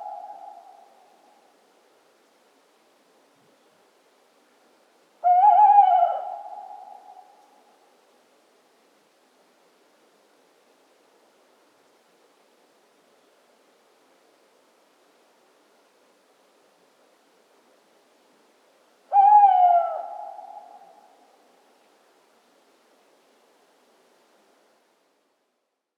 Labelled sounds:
Tawny Owl (Strix aluco)
- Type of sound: song